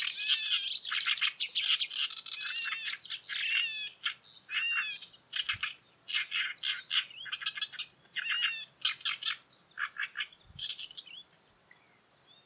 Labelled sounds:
Oriental Reed Warbler (Acrocephalus orientalis)
- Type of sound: song